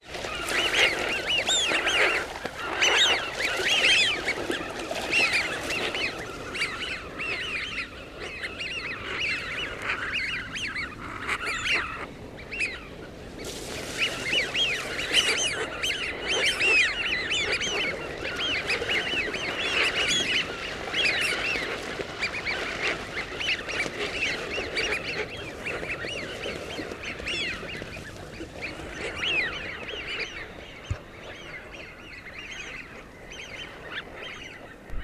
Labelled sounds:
Eurasian Wigeon (Mareca penelope)
- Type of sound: call
- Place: Zeebrugge, West-Vlaanderen, Belgium
- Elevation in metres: 0
- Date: 2006-12-23 10:00
- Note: ID certainty 100%. (Archiv. tape 110 side A track 13 seq. A)